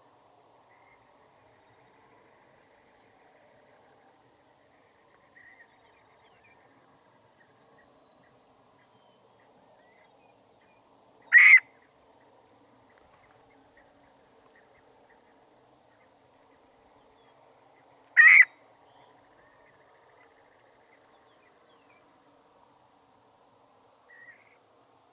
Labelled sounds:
Scaled Quail (Callipepla squamata)